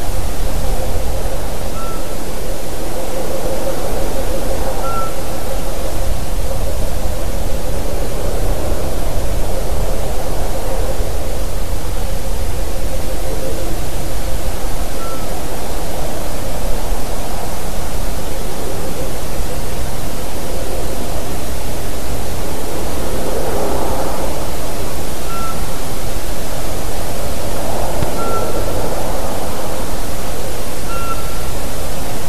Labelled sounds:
Eurasian Pygmy Owl (Glaucidium passerinum)